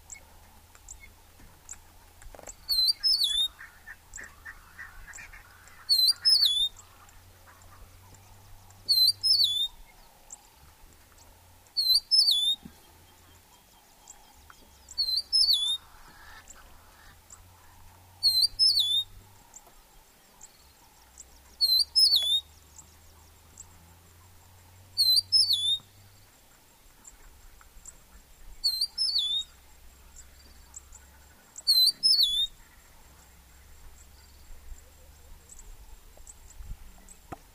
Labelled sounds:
Rufous-naped Lark (Mirafra africana)
- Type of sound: song